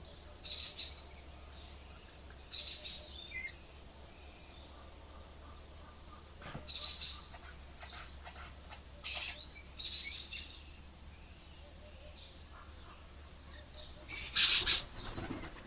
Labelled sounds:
Lesser Kestrel (Falco naumanni)